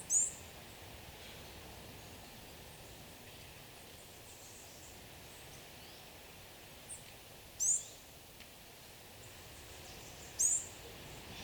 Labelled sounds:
Flame-crested Tanager (Loriotus cristatus)
- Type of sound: call